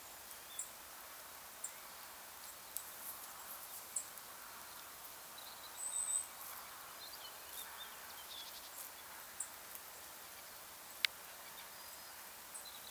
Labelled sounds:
Song Thrush (Turdus philomelos)